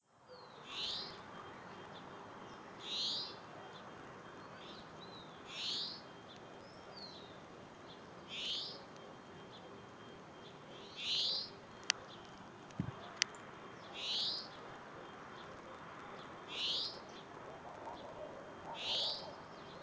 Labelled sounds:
Spotted Towhee (Pipilo maculatus)
- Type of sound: call, song
- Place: San Cristóbal de las Casas, San Cristóbal de las Casas, Chiapas, Mexico
- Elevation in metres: 2200
- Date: 2015-08-02 08:24